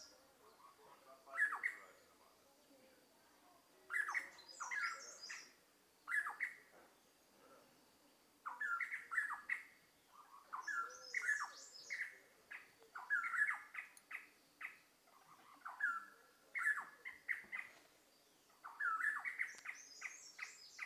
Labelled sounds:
Rusty-cheeked Scimitar Babbler (Erythrogenys erythrogenys)
- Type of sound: call